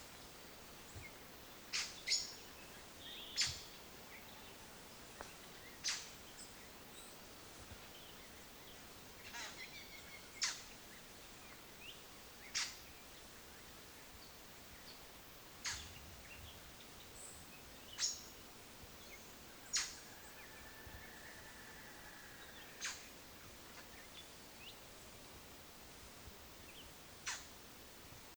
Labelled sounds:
Black-headed Saltator (Saltator atriceps)